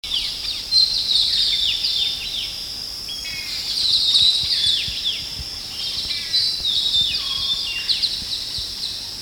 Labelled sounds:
Blue-rumped Parrot (Psittinus cyanurus)
- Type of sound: flight call
- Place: Pasoh Forest Reserve, Negeri Sembilan, Malaysia
- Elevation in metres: 90
- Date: 1986-02-05 09:00
- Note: 5 to 10 birds flying over primary forest area